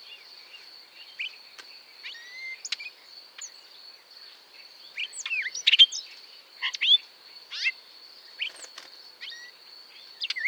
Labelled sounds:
Hooded Oriole (Icterus cucullatus)
- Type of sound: dawn song